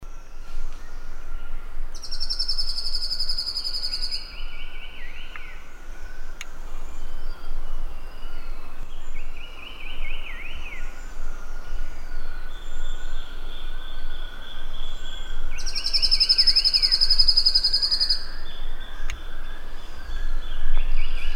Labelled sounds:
Beautiful Nuthatch (Sitta formosa)
- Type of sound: song
- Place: Eaglenest Wildlife Sanctuary, Arunachal Pradesh, India
- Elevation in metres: 1300
- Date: 2011-04-21 12:00